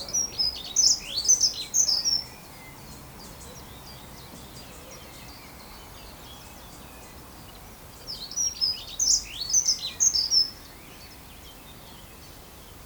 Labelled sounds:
Dunnock (Prunella modularis)
- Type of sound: song